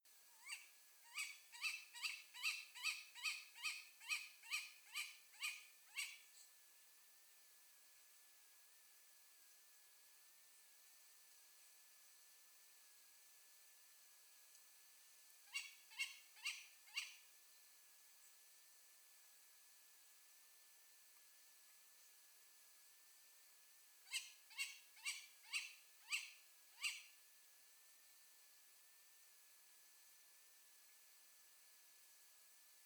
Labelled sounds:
Tawny Owl (Strix aluco)
- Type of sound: alarm call, call
- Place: Underhill Farm, Peak National Park, Staffordshire, England, United Kingdom
- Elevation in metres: 340
- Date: 2017-09-25 03:30
- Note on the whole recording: calling from ash tree - alarm and advertising calls